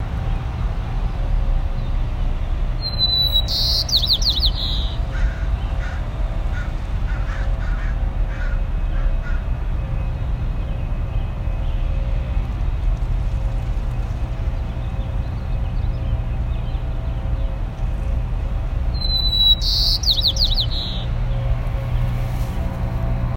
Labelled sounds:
White-crowned Sparrow (Zonotrichia leucophrys)
- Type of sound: song
- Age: adult
- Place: Seattle, King County, Washington, United States
- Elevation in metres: 20
- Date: 2019-04-02 08:30
- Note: Recorded with Voice Memos on iPhone7, normalized to -3dB and converted to mp3. Beginning and end trimmed to remove noises by the recordist but otherwise no modifications. Bird was singing from near the top of a small tree - 10-12 feet high - in the parking lot of the football stadium